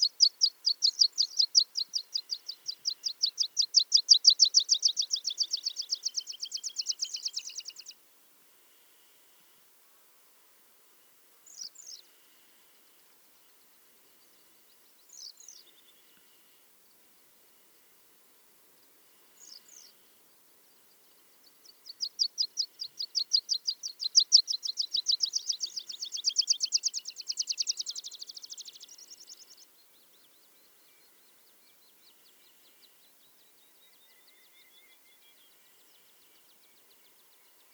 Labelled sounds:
Meadow Pipit (Anthus pratensis)
- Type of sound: song